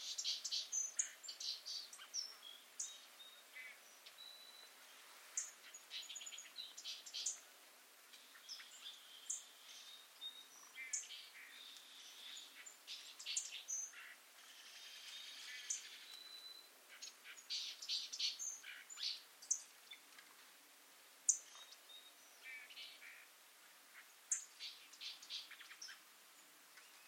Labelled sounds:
Song Sparrow (Melospiza melodia)
- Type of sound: song